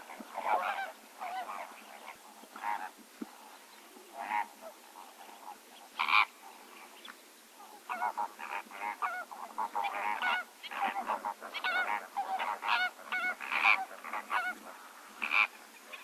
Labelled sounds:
Greater Flamingo (Phoenicopterus roseus)
- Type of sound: call